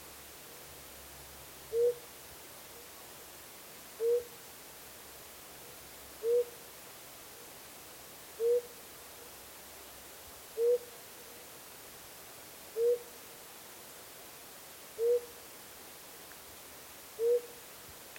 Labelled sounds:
Flammulated Owl (Psiloscops flammeolus)
- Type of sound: call